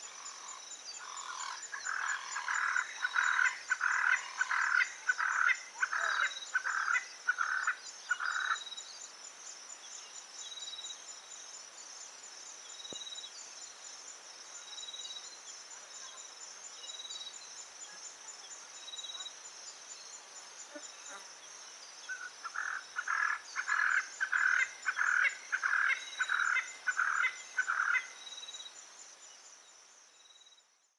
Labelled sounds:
Red-necked Spurfowl (Pternistis afer)
- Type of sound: song